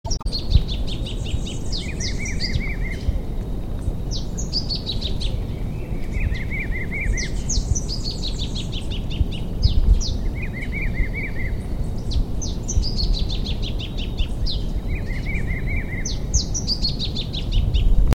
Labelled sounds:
Southern Yellowthroat (Geothlypis velata)
- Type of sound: song
- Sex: male
- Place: Sao Jose dos Campos, state of Sao Paulo, Brazil
- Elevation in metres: 700
- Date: 2010-08-10 07:00